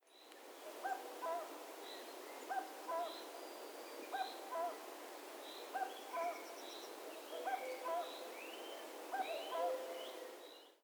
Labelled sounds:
Common Cuckoo (Cuculus canorus)
- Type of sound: aberrant, song
- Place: ROD Browarnik (near Tychy), Tychy, śląskie, Poland
- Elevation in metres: 260
- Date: 2020-05-22 20:02
- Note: The same bird as XC560798 . Mixed forest, high pass filter 300 Hz 48 dB, ZOOM H1n